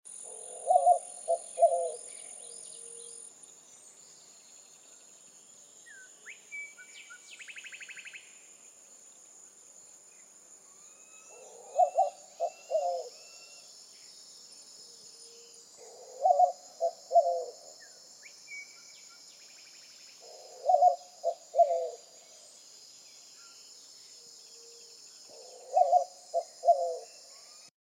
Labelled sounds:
White-winged Dove (Zenaida asiatica)
- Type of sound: song
- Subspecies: mearnsi
- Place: Puente El Gavilan, near Ures, Sonora, Mexico
- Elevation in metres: 300
- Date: 2006-07-13 06:30